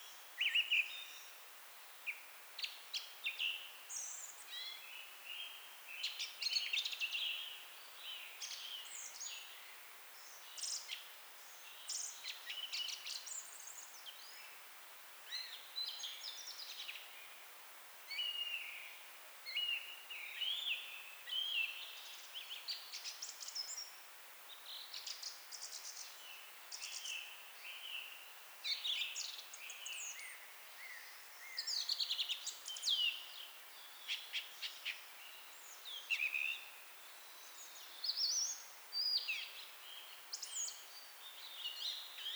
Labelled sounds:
Song Thrush (Turdus philomelos)
- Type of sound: song